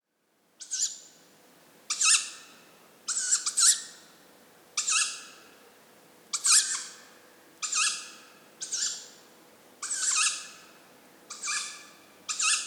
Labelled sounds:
Tawny Owl (Strix aluco)
- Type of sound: begging call
- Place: Gmina Wyry (near Wyry), Powiat mikołowski, Śląskie, Poland
- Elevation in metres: 260
- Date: 2021-06-14 22:25